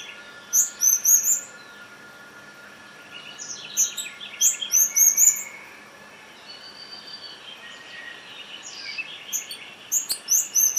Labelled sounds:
Crowned Slaty Flycatcher (Griseotyrannus aurantioatrocristatus)
- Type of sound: song